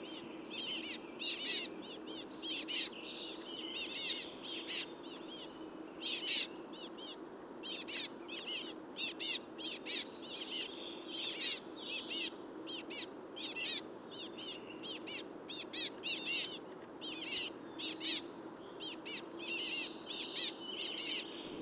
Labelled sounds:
Grey-headed Chickadee (Poecile cinctus)
- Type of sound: Begging call